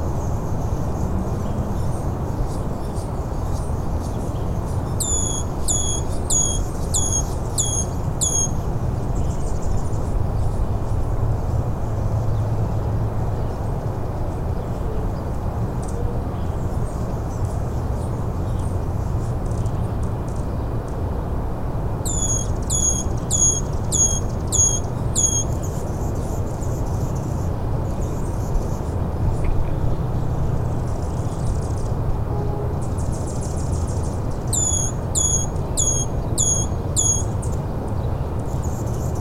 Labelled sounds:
Violet-crowned Hummingbird (Leucolia violiceps)